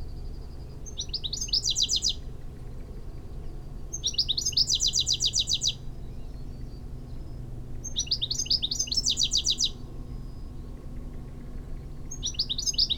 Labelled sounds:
European Goldfinch (Carduelis carduelis)